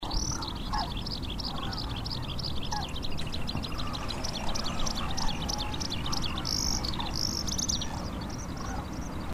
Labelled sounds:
Eurasian Skylark (Alauda arvensis)
- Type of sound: song
- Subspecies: japonica
- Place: Izumi-shi, Kagoshima-ken, Japan
- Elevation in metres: 0
- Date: 2015-03-18 13:32